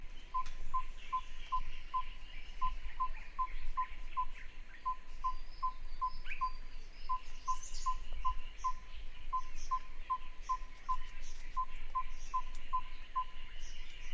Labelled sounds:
Yellow-rumped Tinkerbird (Pogoniulus bilineatus)
- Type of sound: song
- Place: Kahuzi-Biega National Park, Mount Bugulumiza, Congo (Democratic Republic)
- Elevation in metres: 2300
- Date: 2012-04-23
- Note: Natural vocalization. Not seen